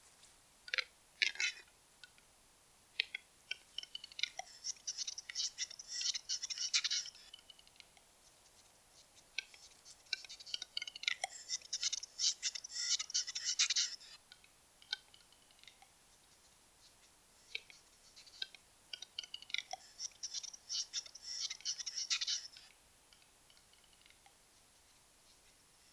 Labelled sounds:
Western Capercaillie (Tetrao urogallus)
- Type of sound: song